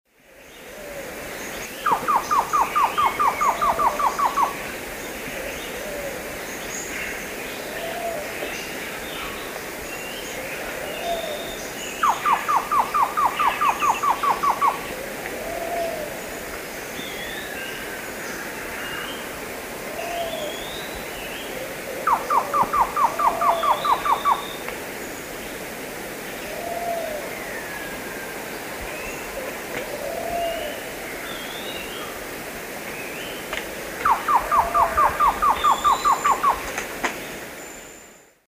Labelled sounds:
Cocha Antshrike (Thamnophilus praecox)
- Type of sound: song
- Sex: female
- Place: Orellana: Zancudococha (Laguna Iripari), Ecuador
- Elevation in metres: 200